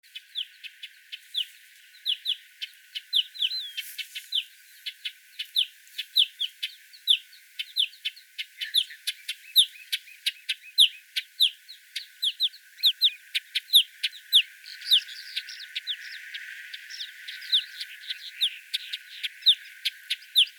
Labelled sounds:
Isabelline Wheatear (Oenanthe isabellina)
- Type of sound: alarm call
- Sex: male
- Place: Forish District, Jizzakh Province, Uzbekistan
- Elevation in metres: 550
- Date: 2014-05-07 10:00